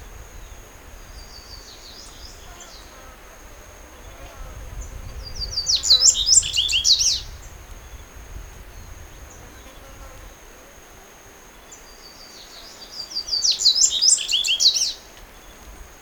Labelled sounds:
Yellow-bellied Seedeater (Sporophila nigricollis)
- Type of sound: song